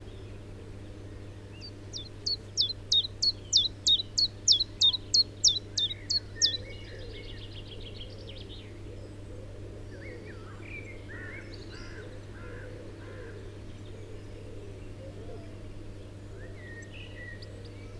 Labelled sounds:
Common Chiffchaff (Phylloscopus collybita)
- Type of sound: song
- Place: Ryedale District (near Helperthorpe), North Yorkshire, England, United Kingdom
- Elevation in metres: 80
- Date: 2017-05-28 05:18